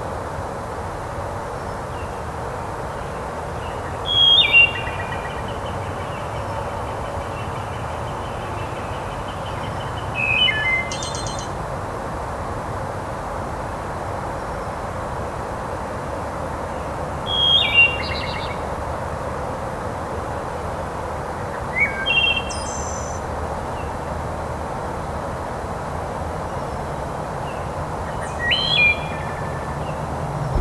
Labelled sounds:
Wood Thrush (Hylocichla mustelina)
- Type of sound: song